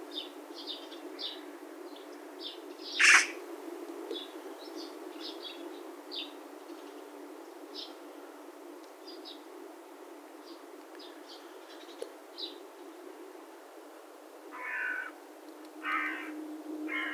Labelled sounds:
Eurasian Magpie (Pica pica)
- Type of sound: call